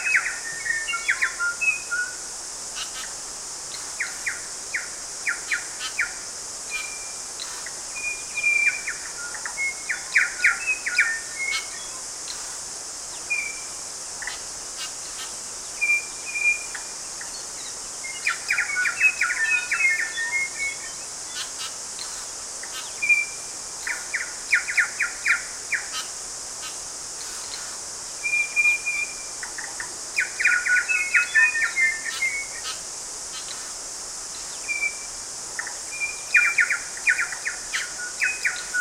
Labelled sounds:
New Zealand Bellbird (Anthornis melanura)